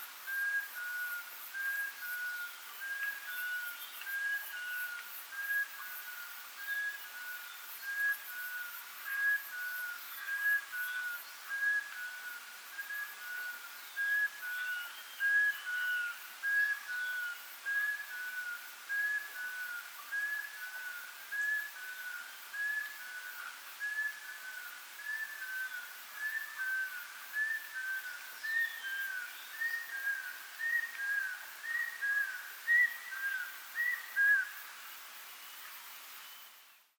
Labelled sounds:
Barred Long-tailed Cuckoo (Cercococcyx montanus)
- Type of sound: song